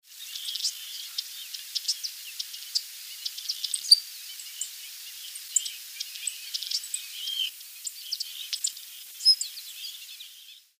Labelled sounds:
Dinelli's Doradito (Pseudocolopteryx dinelliana)
- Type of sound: song
- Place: Laguna de Mar Chiquita, Cordoba, Argentina